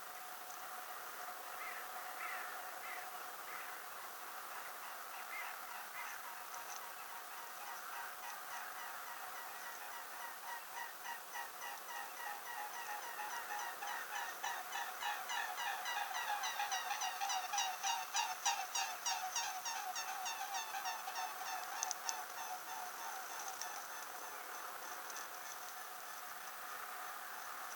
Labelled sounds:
Mute Swan (Cygnus olor)
- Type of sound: flight call
- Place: Tacumshin Lake (East End), County Wexford, Ireland
- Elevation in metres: 0
- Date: 2024-01-07 16:00
- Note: Passing birds, wingbeats